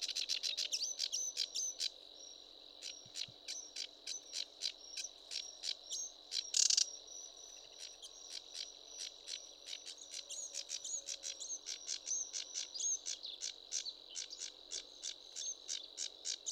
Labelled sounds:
Sedge Warbler (Acrocephalus schoenobaenus)